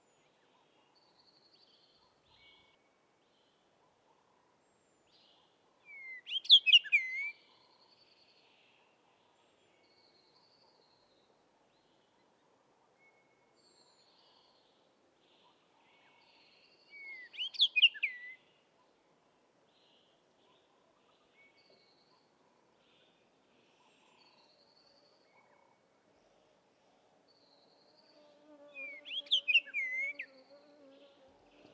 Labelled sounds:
Cape Rock Thrush (Monticola rupestris)
- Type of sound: song